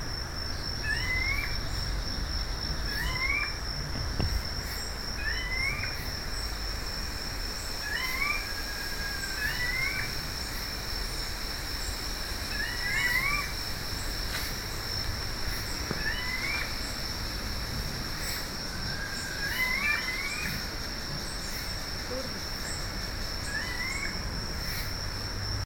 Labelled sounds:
Ruddy Foliage-gleaner (Clibanornis rubiginosus)
- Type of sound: song